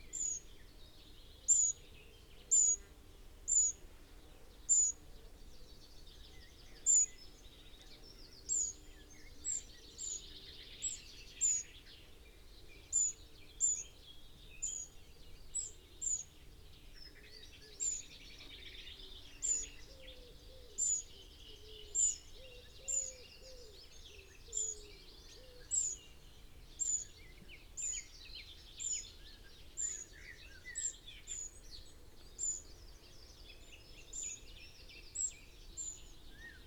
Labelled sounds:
Eurasian Wren (Troglodytes troglodytes)
- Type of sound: call